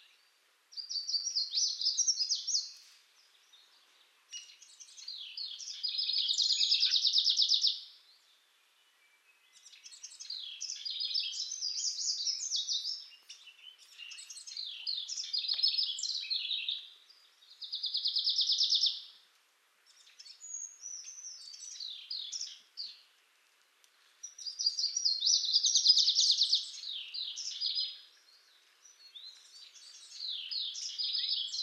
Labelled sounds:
Red-faced Warbler (Cardellina rubrifrons)
- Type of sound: song